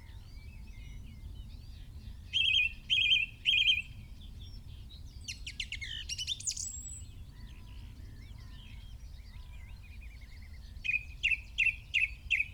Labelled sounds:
Song Thrush (Turdus philomelos)
- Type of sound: song